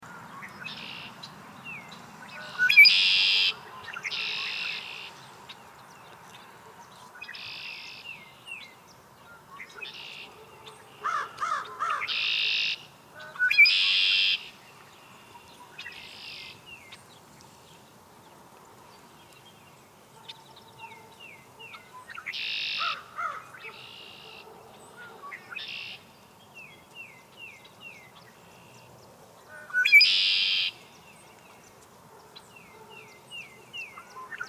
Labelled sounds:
Red-winged Blackbird (Agelaius phoeniceus)
- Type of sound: call
- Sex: male
- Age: adult
- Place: HBHS Hollis, Hillsborough County, New Hampshire, United States
- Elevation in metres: 130
- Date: 2020-04-07 09:30